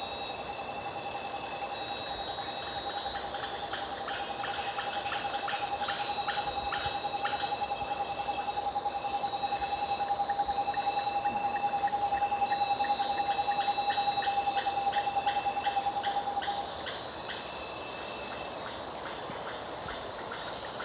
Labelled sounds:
Black-capped Screech Owl (Megascops atricapilla)
- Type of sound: song